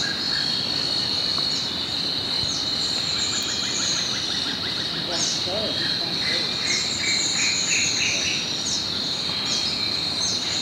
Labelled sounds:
Rufous-tailed Foliage-gleaner (Anabacerthia ruficaudata)
- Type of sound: song